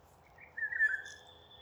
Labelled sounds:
Olive-backed Oriole (Oriolus sagittatus)
- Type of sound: song
- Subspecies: sagittatus
- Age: adult
- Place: Aspley, Brisbane City, Queensland, Australia
- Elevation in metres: 30
- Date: 2019-10-11 07:21